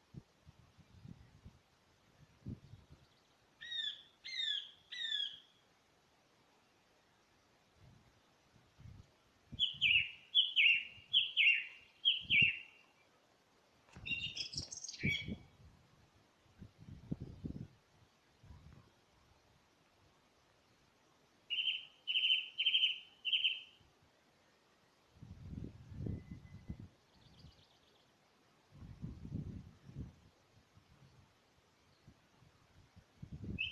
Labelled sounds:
Song Thrush (Turdus philomelos)
- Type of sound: Song